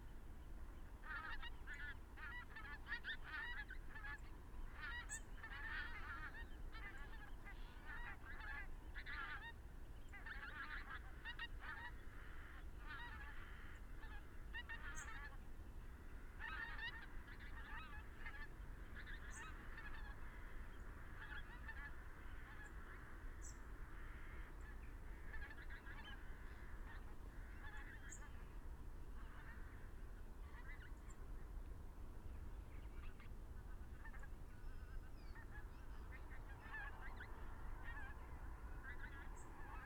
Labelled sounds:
Pink-footed Goose (Anser brachyrhynchus)